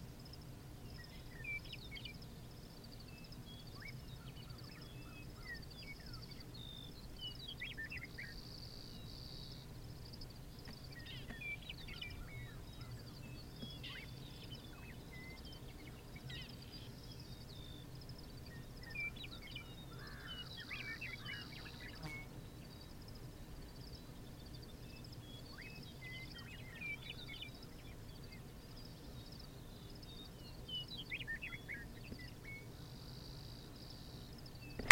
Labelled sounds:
Clay-colored Sparrow (Spizella pallida)
- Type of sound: song